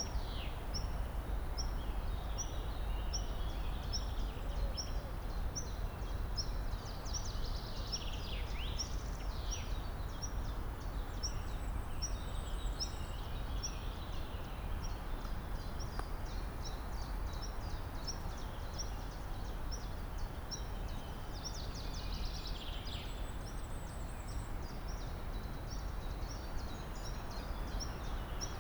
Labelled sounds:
Tree Pipit (Anthus trivialis)